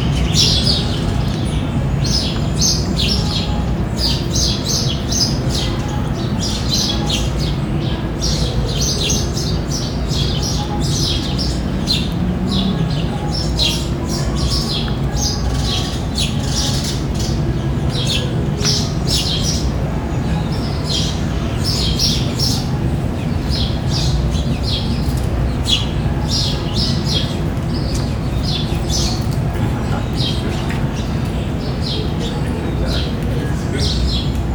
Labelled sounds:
House Sparrow (Passer domesticus)
- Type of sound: call